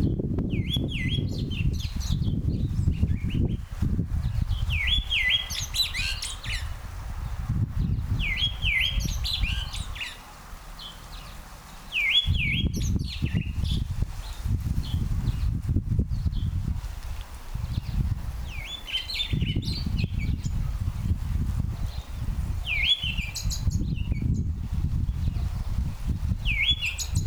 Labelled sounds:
Karoo Thrush (Turdus smithi)
- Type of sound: song